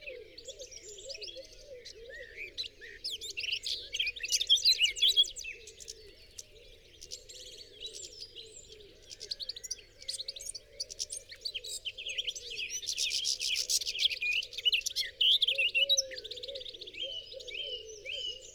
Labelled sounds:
Eurasian Blackcap (Sylvia atricapilla)
- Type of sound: song